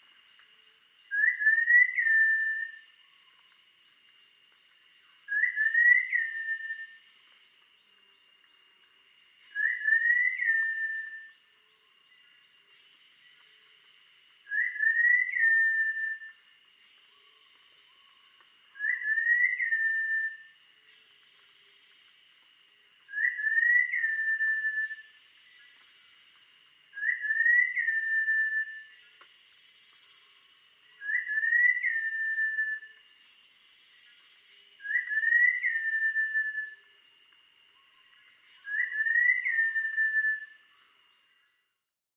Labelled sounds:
Large Wren-Babbler (Turdinus macrodactylus)
- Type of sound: song